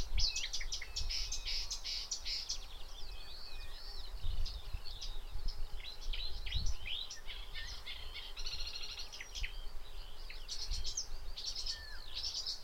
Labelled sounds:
Marsh Warbler (Acrocephalus palustris)
- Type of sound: song